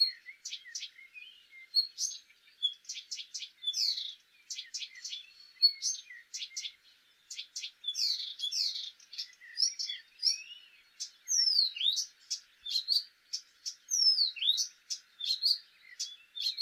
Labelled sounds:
Blyth's Reed Warbler (Acrocephalus dumetorum)
- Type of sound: song